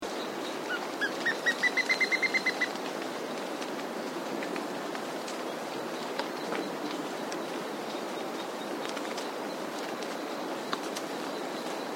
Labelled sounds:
Black-throated Tody-Tyrant (Hemitriccus granadensis)
- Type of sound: call
- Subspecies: caesius
- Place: Cotapata Trail (behind the petrol station), La Paz, Bolivia
- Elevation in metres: 2950
- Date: 1993-11-08 6:45
- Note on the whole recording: Not seen (but seen nearby). Two birds